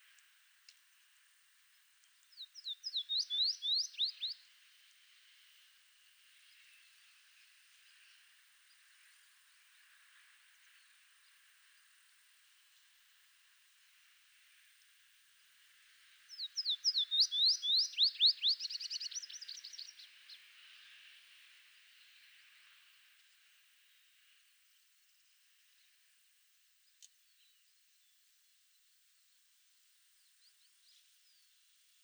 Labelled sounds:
Cinnamon-rumped Seedeater (Sporophila torqueola)
- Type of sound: song